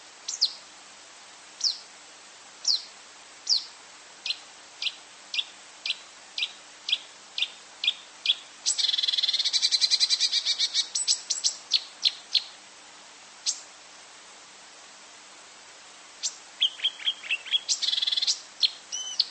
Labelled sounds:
Marsh Warbler (Acrocephalus palustris)
- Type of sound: song